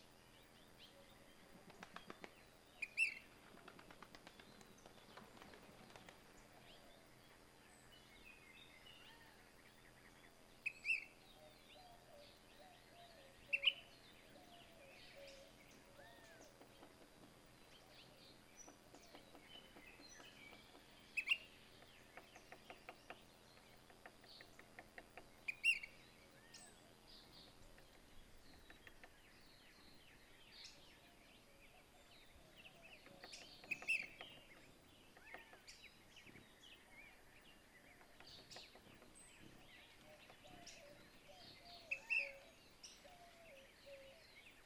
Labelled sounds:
Ash-throated Flycatcher (Myiarchus cinerascens)
- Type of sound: call